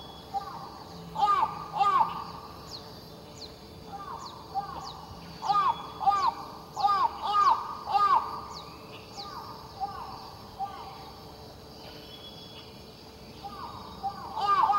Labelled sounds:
Brown-headed Crow (Corvus fuscicapillus)
- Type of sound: song